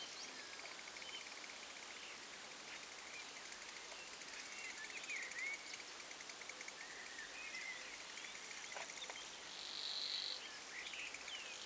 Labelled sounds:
Savi's Warbler (Locustella luscinioides)
- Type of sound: alarm call, call, flight call, nocturnal flight call
- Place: Gif-sur-Yvette, Essonne, Île-de-France, France
- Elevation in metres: 70
- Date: 2020-05-28 21:30